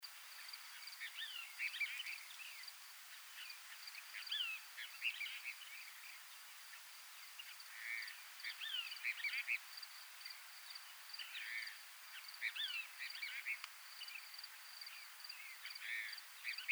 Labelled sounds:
Cassin's Kingbird (Tyrannus vociferans)
- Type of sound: dawn song
- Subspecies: vociferans
- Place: Portal, Arizona, United States
- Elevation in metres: 1400
- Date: 2011-06-27 04:50